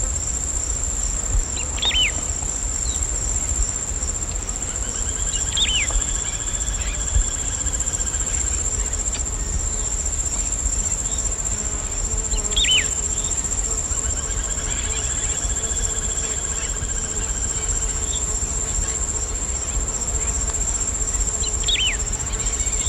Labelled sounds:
Wedge-tailed Grass Finch (Emberizoides herbicola)
- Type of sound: song